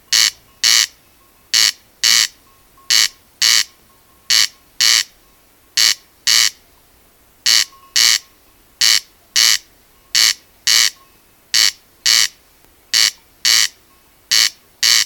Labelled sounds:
Corn Crake (Crex crex)
- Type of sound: song